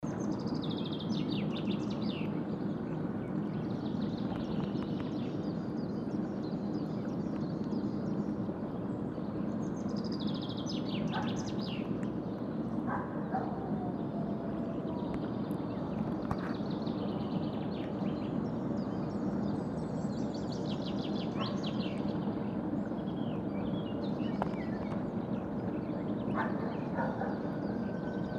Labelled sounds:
Common Chaffinch (Fringilla coelebs)
- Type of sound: song
- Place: Mykolaivs'kyi district, Lviv Oblast, Ukraine
- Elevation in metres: 260
- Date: 2017-06-22 07:00